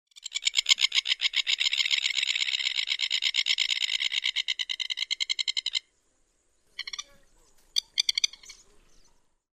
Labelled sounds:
Long-toed Lapwing (Vanellus crassirostris)